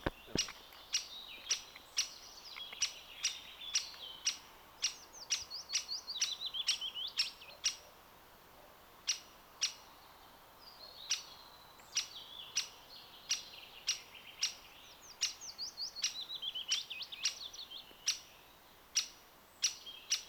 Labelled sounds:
Great Spotted Woodpecker (Dendrocopos major)
- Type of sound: call
- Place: Gruszeczka, milicki, Województwo dolnośląskie, Poland
- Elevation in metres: 120
- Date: 2020-06-24 7:08
- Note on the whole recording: Comments: None. Recording modifications: No edits. Recorded using Olympus LS-P1. Habitat (inc. vegetation and level): Pine stand in a pine/spruce forest. Bird somewhere in the top of pine canopy. Behaviour: N/A. Sex (with ID cues): N/A. Weather and other conditions: Cloudy morning. Comments on other birds: Willow warbler, European robin and common chaffinch singing throughout